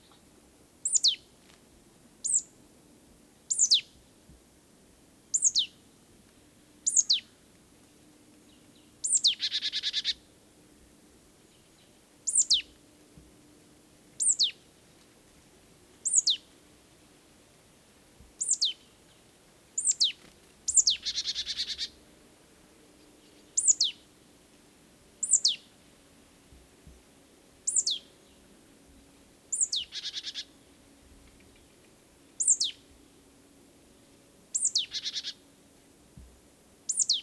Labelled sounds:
Marsh Tit (Poecile palustris)
- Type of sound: call